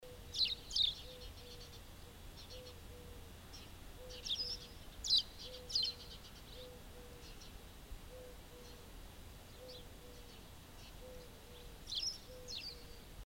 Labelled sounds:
Eurasian Collared Dove (Streptopelia decaocto)
- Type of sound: call
- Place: Barragem do Roxo, Beja, Portugal
- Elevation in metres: 150
- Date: 2016-09-17 00:00
- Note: Equipment: Olympus WS-822 digital recorder with Audio-technica ATR 6550 shotgun